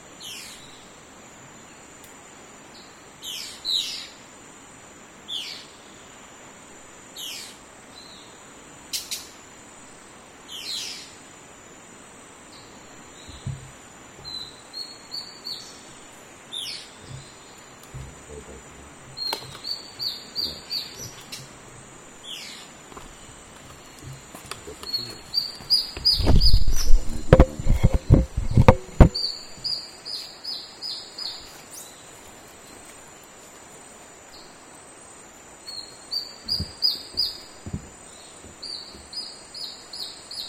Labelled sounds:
Magdalena Antbird (Sipia palliata)